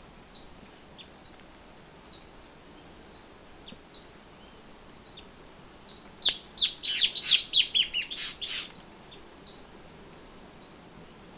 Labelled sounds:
Streak-headed Antbird (Drymophila striaticeps)